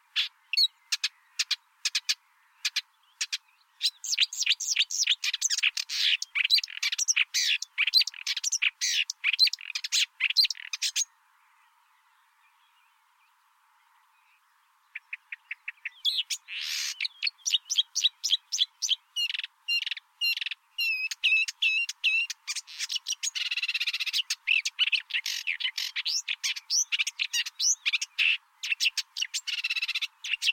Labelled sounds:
Marsh Warbler (Acrocephalus palustris)
- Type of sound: song